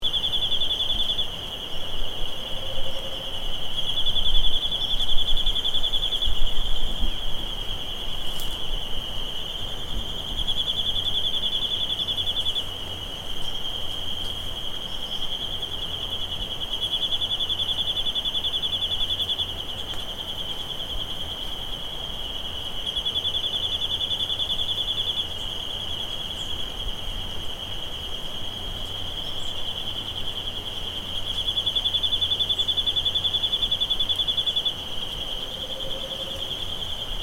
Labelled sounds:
Scaled Antpitta (Grallaria guatimalensis)
- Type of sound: song
- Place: Heliconia, Antioquia, Colombia
- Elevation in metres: 1900
- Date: 2017-06-28 08:30
- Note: Same male as XC437296, but three minutes later